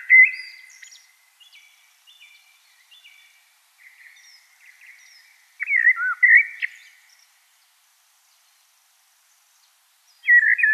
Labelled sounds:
Common Blackbird (Turdus merula)
- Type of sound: song